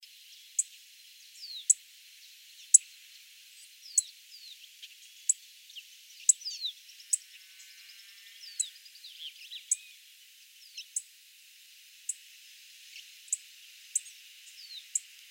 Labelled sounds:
Ringed Warbling Finch (Microspingus torquatus)
- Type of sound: call
- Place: Comarapa, Manuel María Caballero, Santa Cruz, Bolivia
- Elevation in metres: 1800
- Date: 2015-05-03 15:30